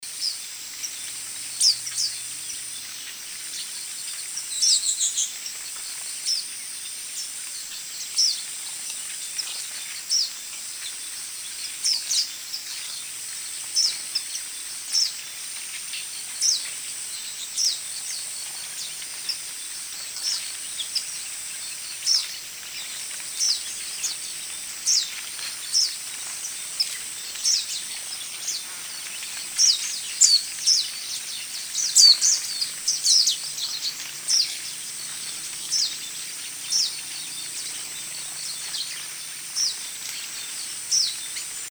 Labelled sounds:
Warbling White-eye (Zosterops japonicus)
- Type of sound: call
- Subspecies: vulcani
- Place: New Bataan, Compostela Valley, Davao Region, Philippines
- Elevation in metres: 1100
- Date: 2020-02-12 14:31